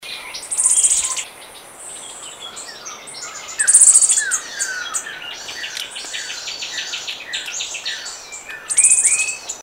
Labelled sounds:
White-throated Oxylabes (Oxylabes madagascariensis)
- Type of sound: call
- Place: Chez Arol, Masoala NP, Madagascar
- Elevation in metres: 200
- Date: 2013-12-06 09:30